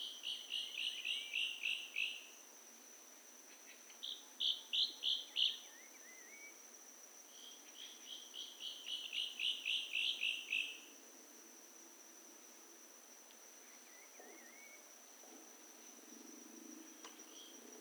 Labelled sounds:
Black-billed Scythebill (Campylorhamphus falcularius)
- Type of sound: song